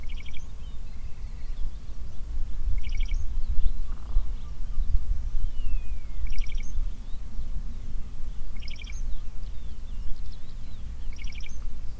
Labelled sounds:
Iberian Grey Shrike (Lanius meridionalis)
- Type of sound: song
- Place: Aljarafe (near Aznalcázar), Sevilla, Andalucía, Spain
- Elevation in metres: 10
- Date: 2014-06-27 18:00
- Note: I can't remenber what is this specie :(, I forgot to note